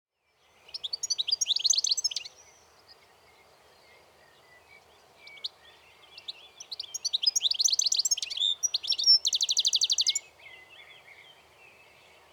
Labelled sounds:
European Goldfinch (Carduelis carduelis)
- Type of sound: song
- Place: Cordes-sur-Ciel, Tarn, Occitanie, France
- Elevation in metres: 280
- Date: 2022-05-10 19:45
- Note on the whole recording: High-pass filtered. sd702 + pro mini parabolic + pluggy em272 xlr